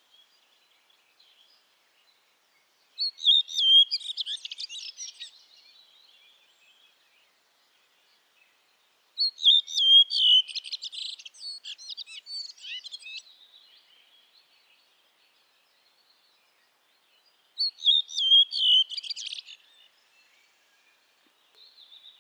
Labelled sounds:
Redwing (Turdus iliacus)
- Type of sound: song